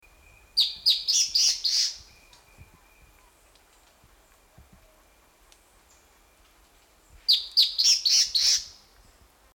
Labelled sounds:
Streak-headed Antbird (Drymophila striaticeps)
- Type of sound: song, after playback
- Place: Mindo, Pichincha, Ecuador
- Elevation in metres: 1800
- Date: 2006-09-29